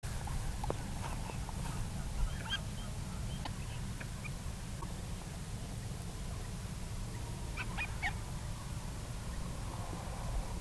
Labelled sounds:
Common Pochard (Aythya ferina)
- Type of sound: call
- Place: Khromtau District, Aktobe, Kazakhstan
- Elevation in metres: 260
- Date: 2014-04-27 20:00